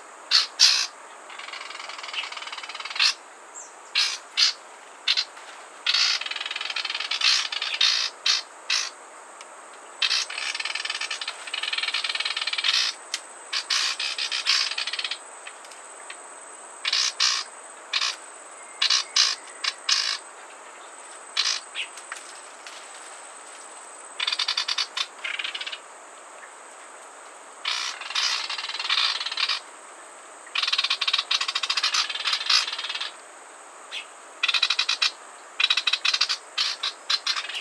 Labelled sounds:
Bay Wren (Cantorchilus nigricapillus)